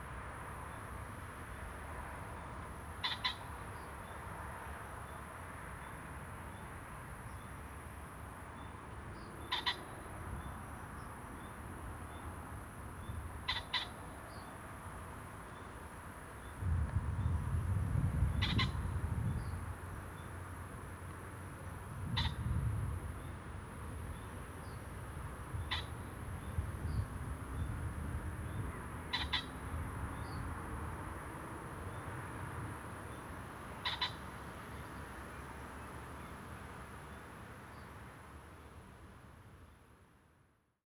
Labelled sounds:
Common Pheasant (Phasianus colchicus)
- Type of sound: call